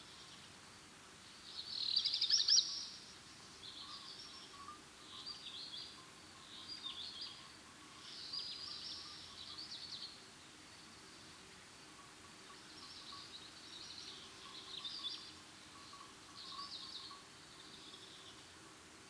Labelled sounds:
Black Redstart (Phoenicurus ochruros)
- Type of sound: song
- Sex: male
- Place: Sériers, Cantal, Auvergne-Rhône-Alpes, France
- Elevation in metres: 1000
- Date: 2022-07-04 05:00
- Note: 3 singing males